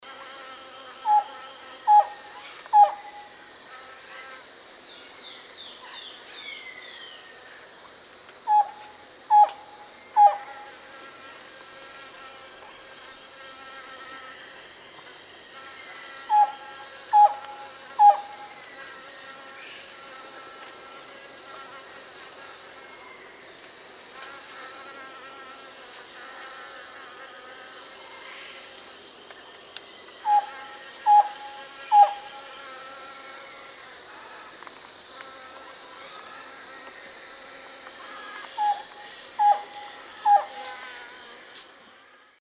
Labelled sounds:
Amazonian Antpitta (Hylopezus berlepschi)
- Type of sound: song
- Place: Serra dos Carajás. Grota Funda road, Brazil
- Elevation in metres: 240
- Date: 2005-10-28 07:58
- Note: Low down / on ground in dense undergrowth in terra firme forest